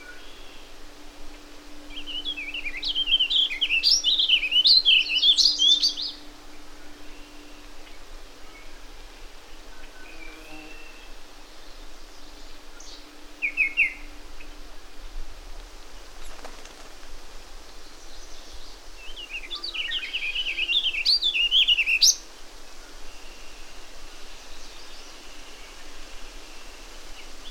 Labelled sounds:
Warbling Vireo (Vireo gilvus)
- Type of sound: song